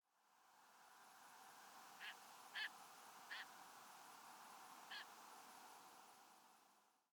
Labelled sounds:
Little Egret (Egretta garzetta)
- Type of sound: nocturnal flight call
- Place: Panazol, Haute-Vienne, Nouvelle-Aquitaine, France
- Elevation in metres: 300
- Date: 2022-09-20 22:55